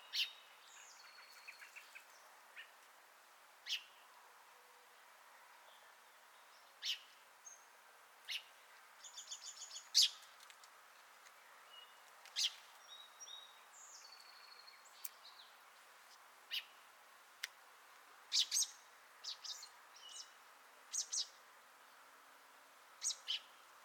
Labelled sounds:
American Robin (Turdus migratorius)
- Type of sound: begging call